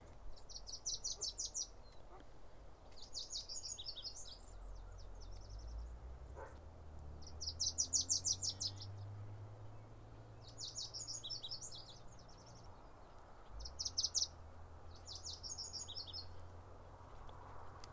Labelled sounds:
Wilson's Warbler (Cardellina pusilla)
- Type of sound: song
- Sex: male
- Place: Montrose, Kootenay Boundary, British Columbia, Canada
- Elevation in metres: 700
- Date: 2021-05-22 07:08
- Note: Open low scrub with scattered deciduous trees on steep hillside close to houses and below exposed, arid sandy/rocky hilltop